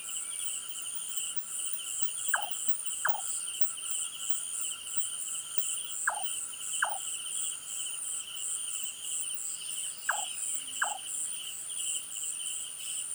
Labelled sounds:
Large-tailed Nightjar (Caprimulgus macrurus)
- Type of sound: song